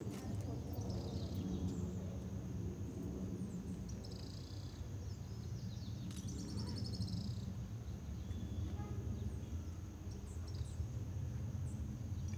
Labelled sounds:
Araucaria Tit-Spinetail (Leptasthenura setaria)
- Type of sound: call
- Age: adult
- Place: São Lourenço da Serra, São Paulo, Brazil
- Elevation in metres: 700
- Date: 2020-01-14 12:53
- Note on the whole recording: A couple in response to playback. Habitat: Approximately 55 trees of Araucaria angustifolia surrounded by Secondary forest. Locality near to urban area of Sao Lourenço da Serra city